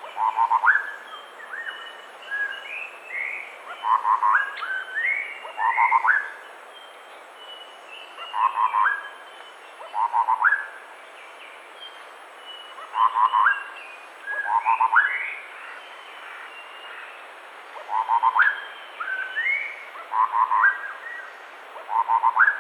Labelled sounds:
White-browed Scimitar Babbler (Pomatorhinus schisticeps)